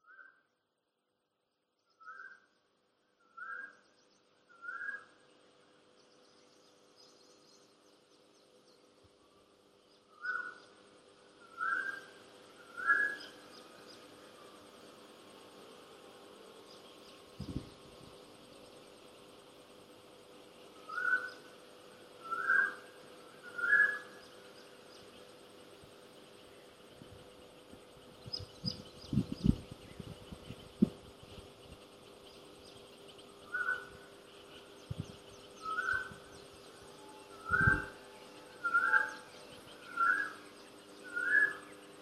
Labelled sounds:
Asian Koel (Eudynamys scolopaceus)
- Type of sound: song
- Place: BTPS-DEEPNAGAR-500 MW TURBINE/400KV YARD ROAD:, India
- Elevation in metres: 200
- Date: 2016-08-19